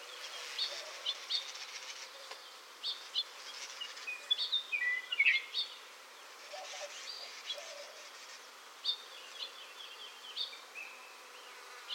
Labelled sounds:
Scott's Oriole (Icterus parisorum)
- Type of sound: song